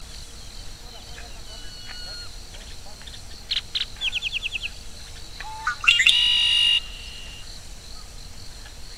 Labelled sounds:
Red-winged Blackbird (Agelaius phoeniceus)
- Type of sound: song
- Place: Tziscao, Chiapas, Mexico
- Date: 2003-04-12 10:00
- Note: ID certainty 100%. (Archiv. tape 166 side A track 13 seq. B)